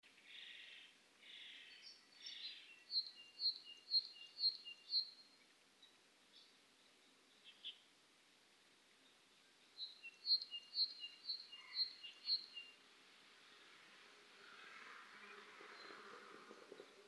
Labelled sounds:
Forest Wagtail (Dendronanthus indicus)
- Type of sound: song
- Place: Haiwan Forest Park, Fengxian, Shanghai, China
- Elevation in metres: 0
- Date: 2023-05-21 11:57